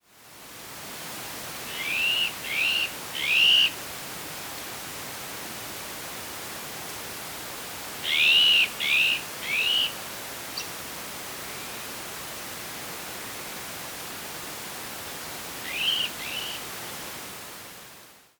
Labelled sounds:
Iberian Magpie (Cyanopica cooki)
- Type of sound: call, flight call
- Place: Tanoeiro, Castro Marim, Faro, Portugal
- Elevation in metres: 80
- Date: 2020-09-09 19:18